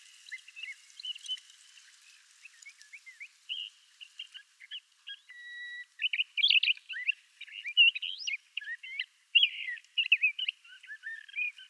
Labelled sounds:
LeConte's Thrasher (Toxostoma lecontei)
- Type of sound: song